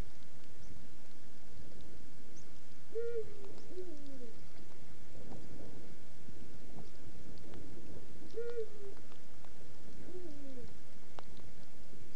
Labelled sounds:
Eurasian Eagle-Owl (Bubo bubo)
- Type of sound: call